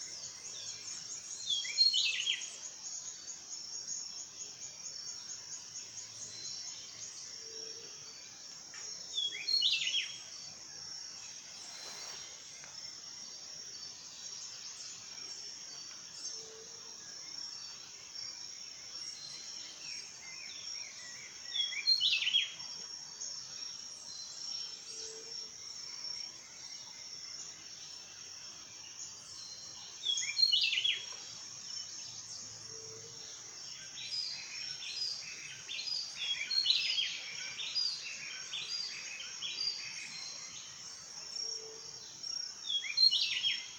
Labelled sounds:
Rufous-breasted Wren (Pheugopedius rutilus)
- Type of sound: song